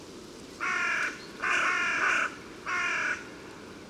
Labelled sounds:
Carrion Crow (Corvus corone)
- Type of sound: flight call
- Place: Carneville, Manche, Normandie, France
- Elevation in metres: 80
- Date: 2020-11-09 09:30